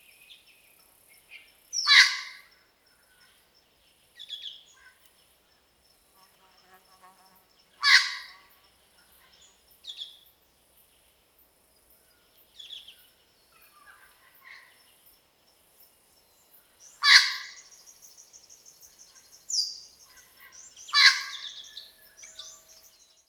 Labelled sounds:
Little Wattlebird (Anthochaera chrysoptera)
- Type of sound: call